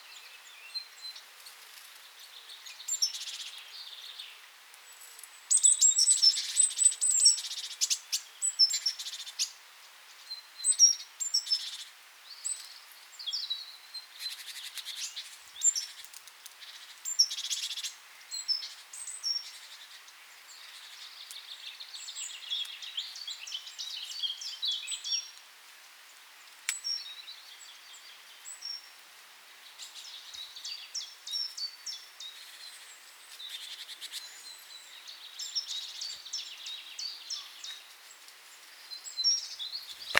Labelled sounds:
Great Tit (Parus major)
- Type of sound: call
- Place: Witton Gilbert, County Durham, England, United Kingdom
- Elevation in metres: 450
- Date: 2014-03-22 12:30
- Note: 4 Great tits chatter at each other and chase each other around near a path. Bird at 0:23 is unknown to me. Chiffchaff song at 0:29. Robin at 0:14